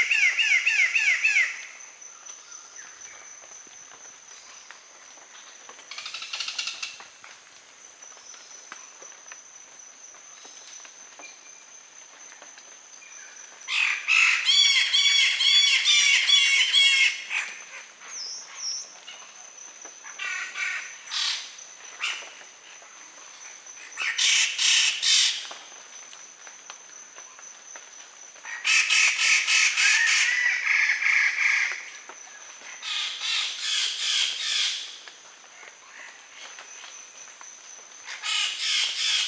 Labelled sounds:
Standardwing (Semioptera wallacii)
- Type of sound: song